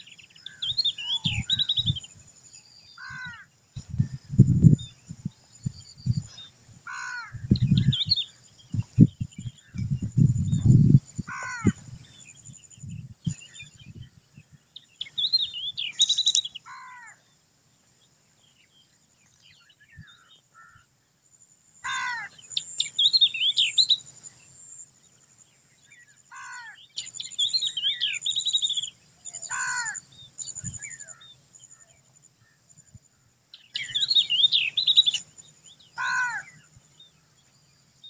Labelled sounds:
Yellow-eyed Babbler (Chrysomma sinense)
- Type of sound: song
- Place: Islamabad District, Islamabad Capital Territory, Pakistan
- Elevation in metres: 500
- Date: 2013-07-17 06:30